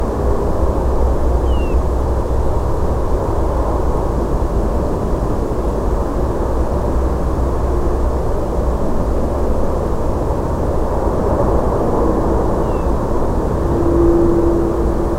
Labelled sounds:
European Golden Plover (Pluvialis apricaria)
- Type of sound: flight call, nocturnal flight call
- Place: Great Britain (near Winchester), Hampshire, England, United Kingdom
- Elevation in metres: 40
- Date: 2019-11-21 04:16